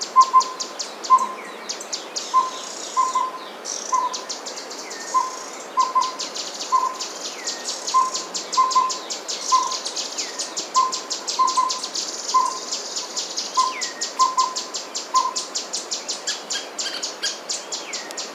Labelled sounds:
Collared Owlet (Taenioptynx brodiei)
- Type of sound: song